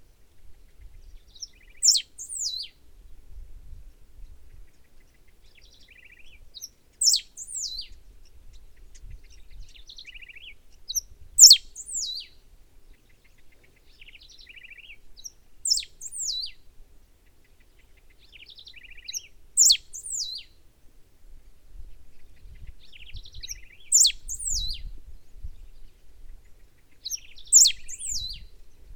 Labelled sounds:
Serra Finch (Embernagra longicauda)